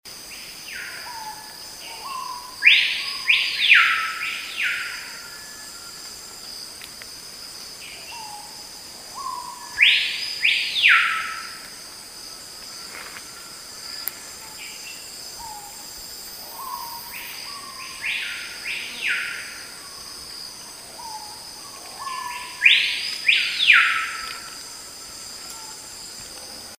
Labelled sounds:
Screaming Piha (Lipaugus vociferans)
- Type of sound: canto
- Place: Sítio do Seu Esdras - M. Direita, Porto Velho-RO, Rondônia, Brazil
- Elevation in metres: 90
- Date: 2013-08-01
- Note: habitat:Amazônia - Terra Firme; recorder:Sony; microphone:Olimpus; volume setting:automático; weather:Ensolarado